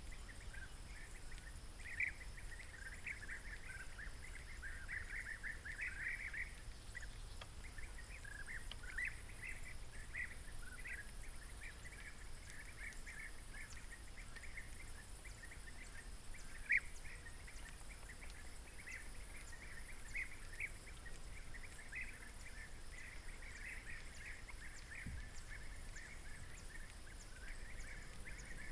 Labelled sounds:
European Bee-eater (Merops apiaster)